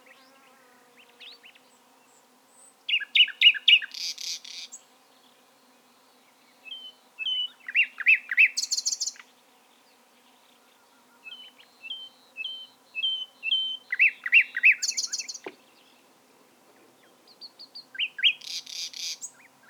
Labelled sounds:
Common Nightingale (Luscinia megarhynchos)
- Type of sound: song